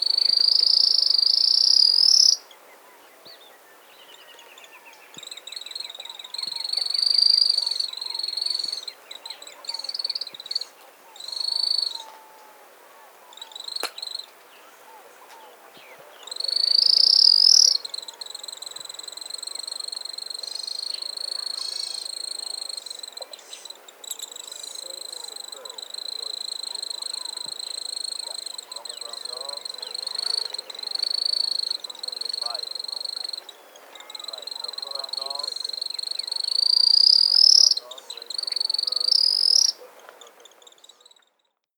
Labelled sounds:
Slender-billed Inezia (Inezia tenuirostris)
- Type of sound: song